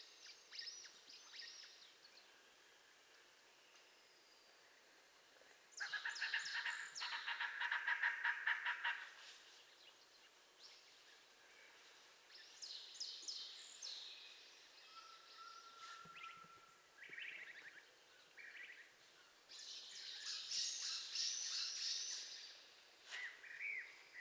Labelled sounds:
Spotted Wren (Campylorhynchus gularis)